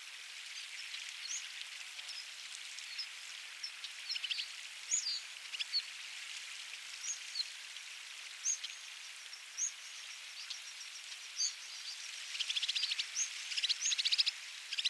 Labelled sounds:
White-winged Snowfinch (Montifringilla nivalis)
- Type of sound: call